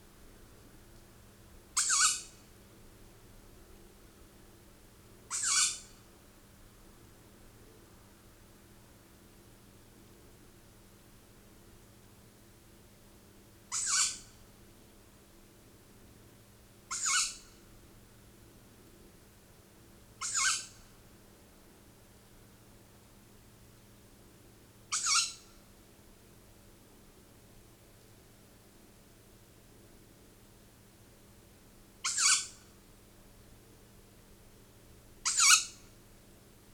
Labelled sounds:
Tawny Owl (Strix aluco)
- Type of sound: call
- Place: Ryedale District (near Helperthorpe), North Yorkshire, England, United Kingdom
- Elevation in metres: 80
- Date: 2012-07-12 22:42